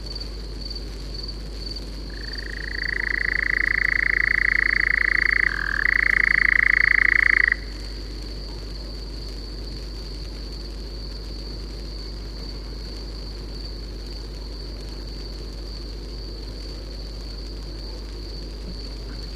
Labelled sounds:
European Nightjar (Caprimulgus europaeus)
- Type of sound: song